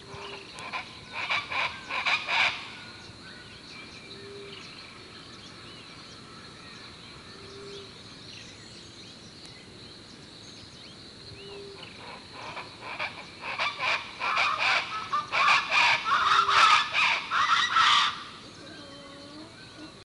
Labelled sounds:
Rufous-headed Chachalaca (Ortalis erythroptera)
- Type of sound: song